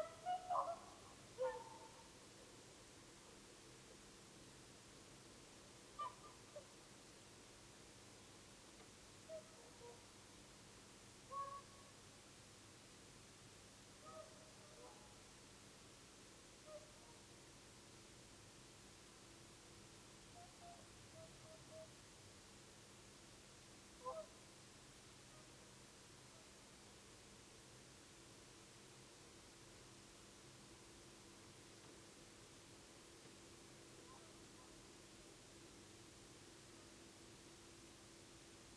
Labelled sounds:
Whooper Swan (Cygnus cygnus)